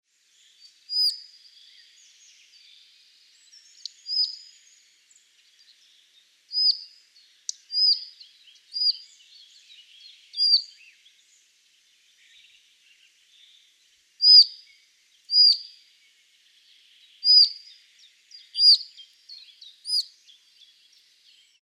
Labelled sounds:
Collared Flycatcher (Ficedula albicollis)
- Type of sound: call
- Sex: male
- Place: Gmina Białowieża (near Teremiski), hajnowski, podlaskie, Poland
- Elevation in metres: 150
- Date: 2015-05-21 16:00